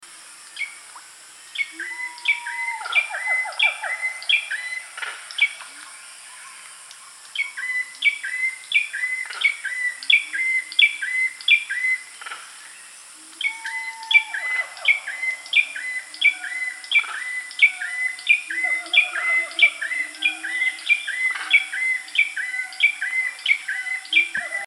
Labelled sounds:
Rufous-tailed Tailorbird (Orthotomus sericeus)
- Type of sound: call
- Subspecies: hesperius
- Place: Way Kambas NP, Lampung, Sumatra, Indonesia
- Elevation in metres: 30
- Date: 2016-07-13 07:33